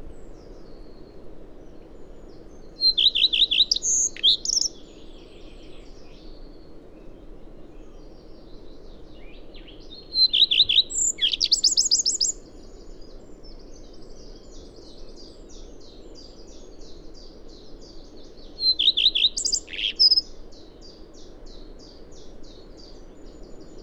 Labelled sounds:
Common Redstart (Phoenicurus phoenicurus)
- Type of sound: song